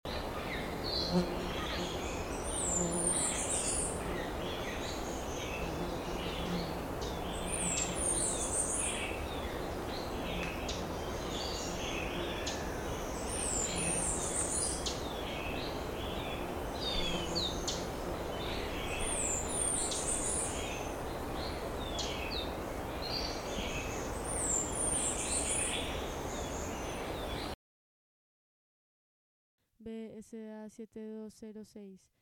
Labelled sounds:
Chestnut-capped Brushfinch (Arremon brunneinucha)